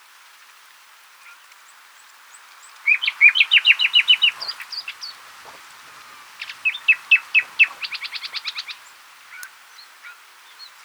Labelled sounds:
Common Nightingale (Luscinia megarhynchos)
- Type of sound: song